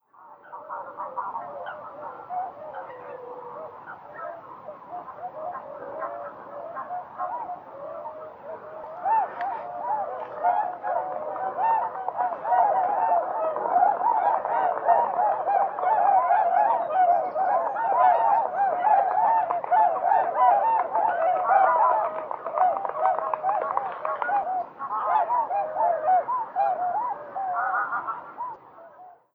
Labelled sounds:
Tundra Swan (Cygnus columbianus)
- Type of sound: call, flight call
- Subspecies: bewickii
- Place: Natuurgebied Willeskop. (near Oudewater), Oudewater, Utrecht, Netherlands
- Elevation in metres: 0
- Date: 2021-01-13 08:30
- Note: Flock resting on the water and a part of it departs